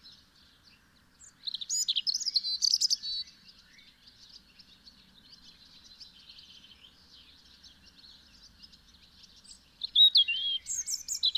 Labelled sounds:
European Robin (Erithacus rubecula)
- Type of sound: song